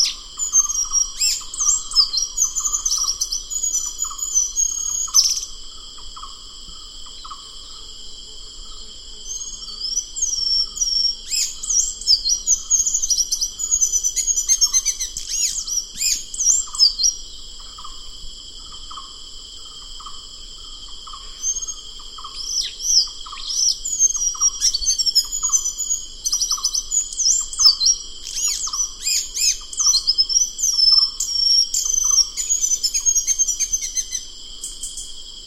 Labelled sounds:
Rufous-browed Flycatcher (Anthipes solitaris)
- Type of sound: song